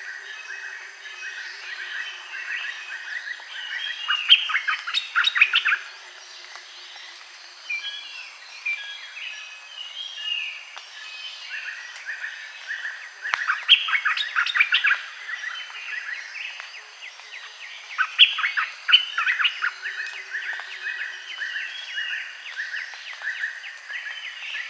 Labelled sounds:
Stripe-throated Bulbul (Pycnonotus finlaysoni)